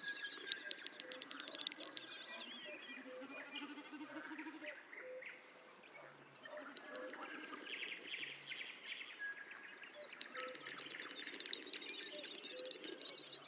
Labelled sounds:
Great Snipe (Gallinago media)
- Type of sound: song